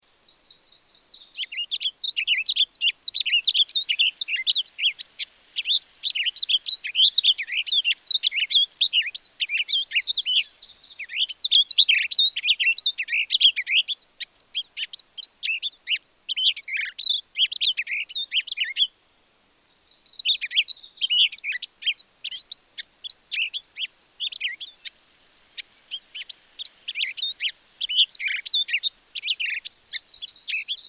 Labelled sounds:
Warbling Vireo (Vireo gilvus)
- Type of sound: song
- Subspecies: swainsoni
- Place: CR 80 near Hayden, Routt Co., Colorado, United States
- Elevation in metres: 2480
- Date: 2012-05-13 15:00
- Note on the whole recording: 'run-on' song from a bird in response to playback, singing from the tops of tall aspens in a nearly pure aspen grove